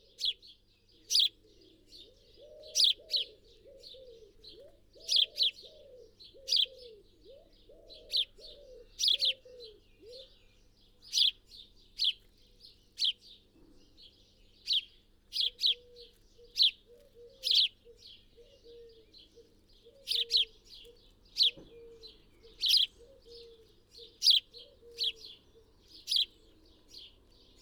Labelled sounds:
House Sparrow (Passer domesticus)
- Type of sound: call
- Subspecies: domesticus
- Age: adult
- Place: Ryedale District (near Helperthorpe), North Yorkshire, England, United Kingdom
- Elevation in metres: 80
- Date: 2020-06-01 06:13
- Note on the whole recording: House sparrow call ... dpa 4060s in parabolic to MixPre3 ... not edited ... background noise